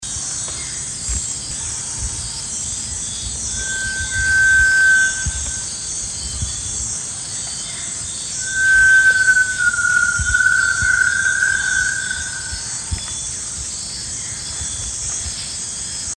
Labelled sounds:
Variegated Tinamou (Crypturellus variegatus)
- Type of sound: song
- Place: Orellana: 'Maxus' road km 37 (27 km SSE Pompeya), Ecuador
- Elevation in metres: 250
- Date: 1994-07-19 17:45